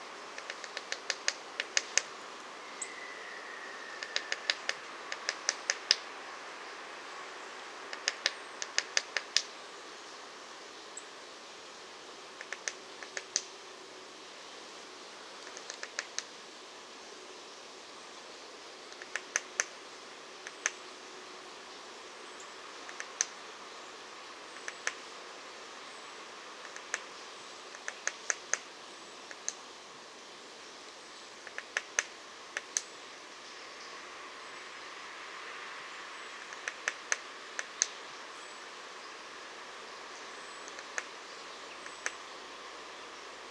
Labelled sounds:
Eurasian Nuthatch (Sitta europaea)
- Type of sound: drumming
- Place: Dampierre-en-Yvelines, Yvelines, Île-de-France, France
- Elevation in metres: 100
- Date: 2020-01-25 09:00